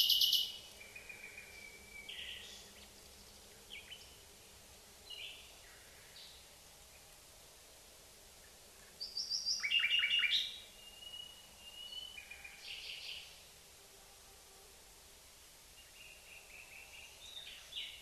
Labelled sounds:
Common Nightingale (Luscinia megarhynchos)
- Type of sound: song